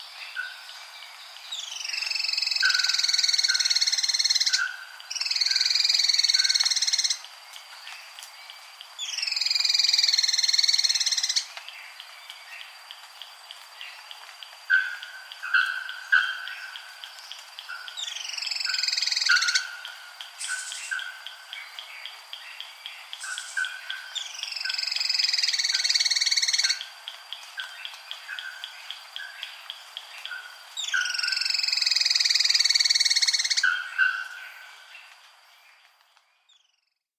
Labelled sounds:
White-throated Spadebill (Platyrinchus mystaceus)
- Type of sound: song
- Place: Green Trail, Reserva Ecológica de Guapiaçu, RJ, Brazil
- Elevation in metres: 200
- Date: 2015-10-24 08:00